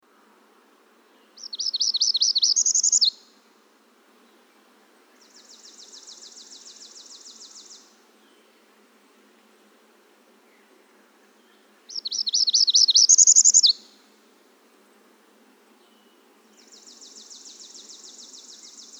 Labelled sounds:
Northern Parula (Setophaga americana)
- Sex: male
- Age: adult
- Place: Hanover (near Etna), Grafton County, New Hampshire, United States
- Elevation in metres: 280
- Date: 2019-07-06 12:30